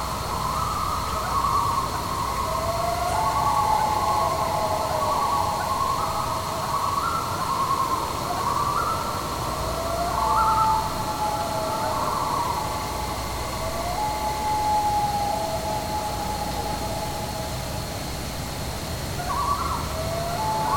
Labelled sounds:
Common Loon (Gavia immer)
- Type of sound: call